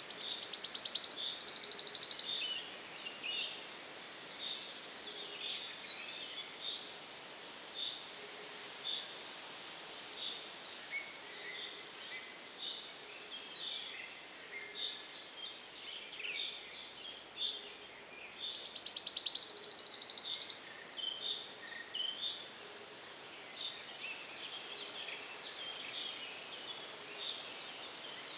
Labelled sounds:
Wood Warbler (Phylloscopus sibilatrix)
- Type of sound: song